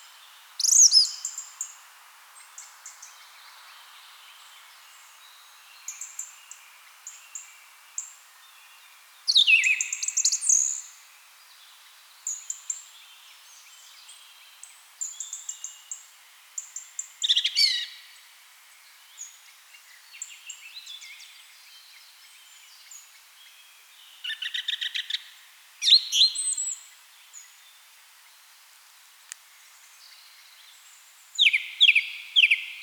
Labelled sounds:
Song Thrush (Turdus philomelos)
- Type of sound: song